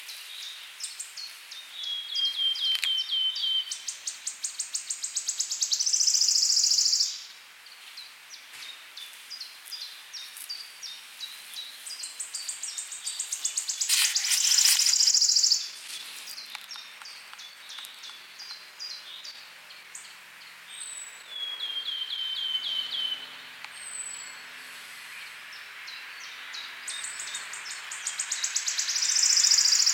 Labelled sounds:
Wood Warbler (Phylloscopus sibilatrix)
- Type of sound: call, song
- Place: Palangos miesto savivaldybė (near Palanga), Palangos miesto savivaldybė, Klaipėda County, Lithuania
- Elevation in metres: 20
- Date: 2014-06-04 12:36